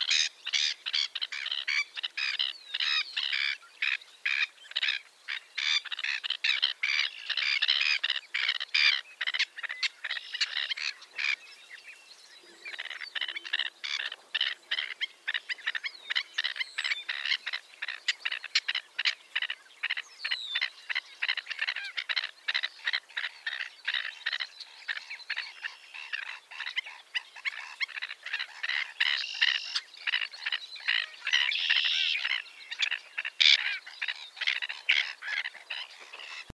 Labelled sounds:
Black-necked Stilt (Himantopus mexicanus)